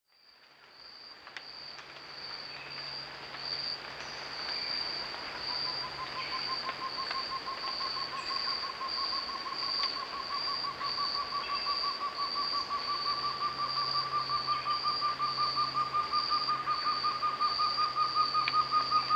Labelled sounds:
Schwartz's Antthrush (Chamaeza turdina)
- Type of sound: song
- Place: Henri Pittier Nat. Park, Venezuela
- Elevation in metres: 1200
- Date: 2006-11-18 9:00